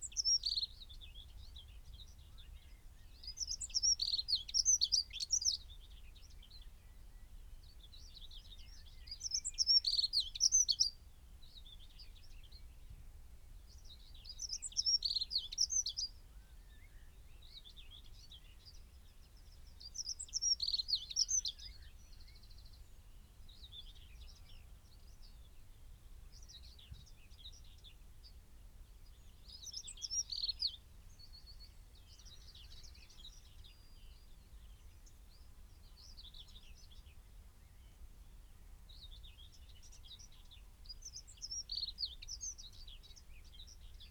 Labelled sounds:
Common Whitethroat (Curruca communis)
- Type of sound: song